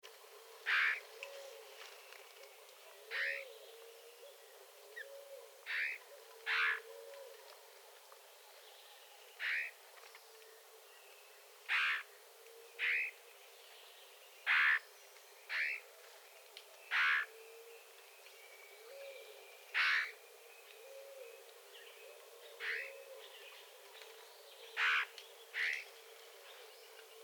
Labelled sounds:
Spot-breasted Antvireo (Dysithamnus stictothorax)
- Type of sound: call
- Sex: female, male
- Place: Estação Ecológica de Santa Lúcia, Santa Teresa, Espírito Santo, Brazil
- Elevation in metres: 630
- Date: 2016-08-17 09:00